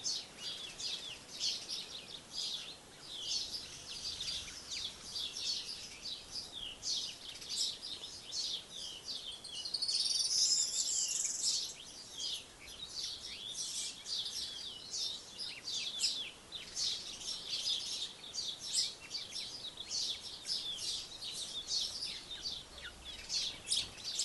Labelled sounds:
House Sparrow (Passer domesticus)